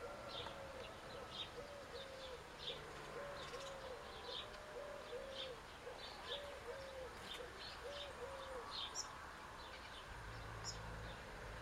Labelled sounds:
Spotted Flycatcher (Muscicapa striata)
- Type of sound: song